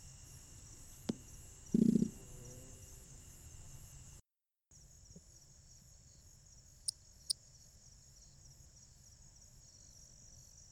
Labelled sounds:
White-winged Nightjar (Eleothreptus candicans)